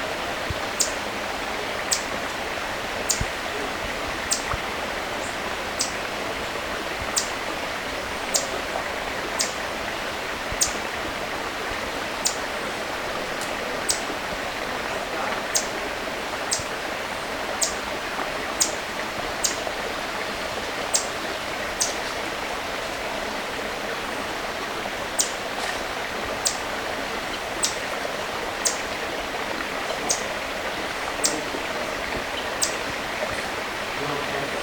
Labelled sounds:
Outcrop Sabrewing (Campylopterus calcirupicola)
- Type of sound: call